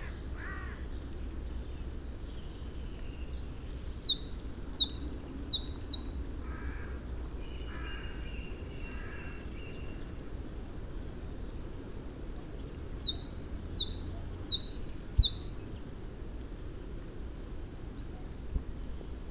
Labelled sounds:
Common Chiffchaff (Phylloscopus collybita)
- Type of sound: song